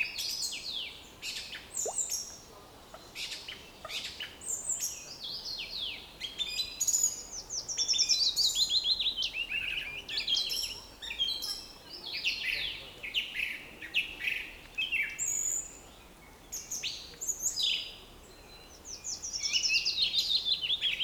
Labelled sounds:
Song Thrush (Turdus philomelos)
- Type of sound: song